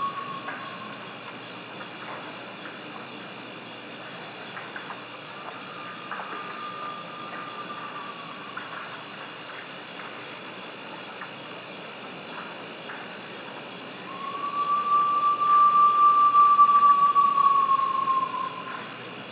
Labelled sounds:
Philippine Megapode (Megapodius cumingii)
- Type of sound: song